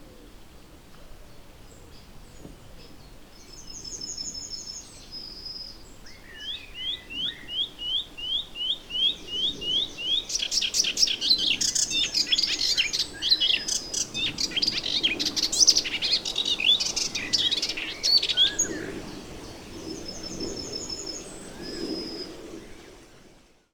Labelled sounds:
Melodious Warbler (Hippolais polyglotta)
- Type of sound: song